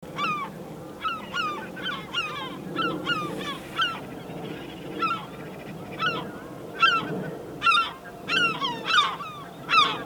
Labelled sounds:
European Herring Gull (Larus argentatus)
- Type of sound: calls of a few birds alarmed at my presence
- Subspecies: argenteus
- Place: Walthamstow Reservoirs, London, United Kingdom